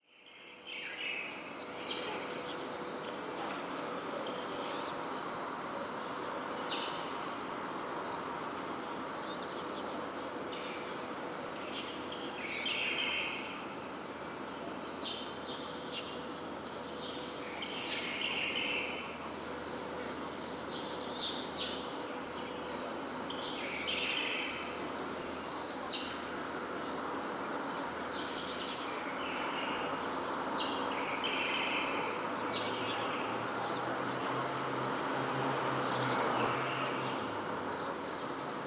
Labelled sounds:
Brambling (Fringilla montifringilla)
- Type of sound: call
- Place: Tianlin Community, Shanghai, China
- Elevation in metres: 10
- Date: 2022-11-01 06:45